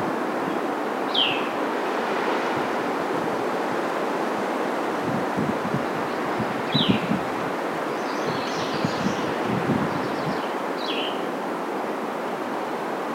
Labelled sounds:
Cassin's Vireo (Vireo cassinii)
- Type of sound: song